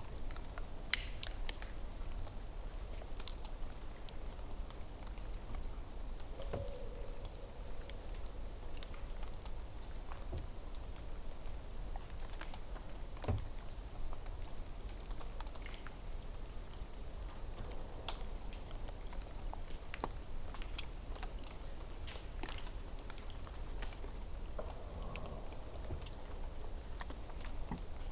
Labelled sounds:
Eurasian Eagle-Owl (Bubo bubo)
- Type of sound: song